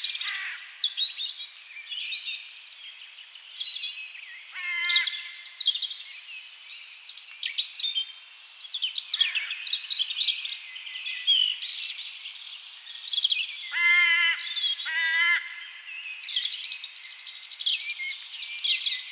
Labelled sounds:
European Robin (Erithacus rubecula)
- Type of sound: song